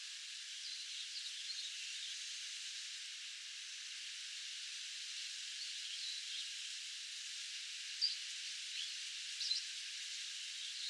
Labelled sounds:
American Dusky Flycatcher (Empidonax oberholseri)
- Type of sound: song